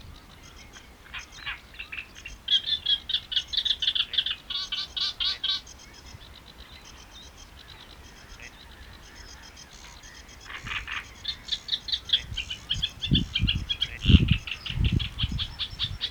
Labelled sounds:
Great Reed Warbler (Acrocephalus arundinaceus)
- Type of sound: song